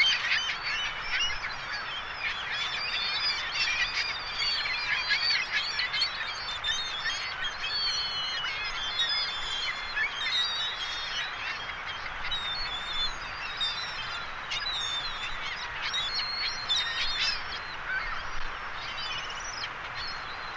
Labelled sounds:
Ring-billed Gull (Larus delawarensis)